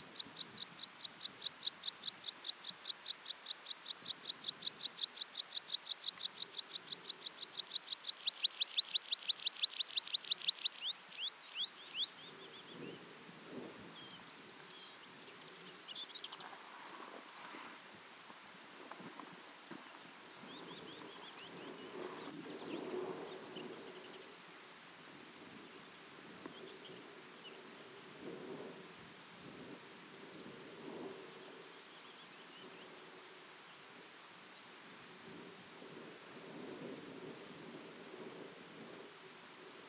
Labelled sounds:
Water Pipit (Anthus spinoletta)
- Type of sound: song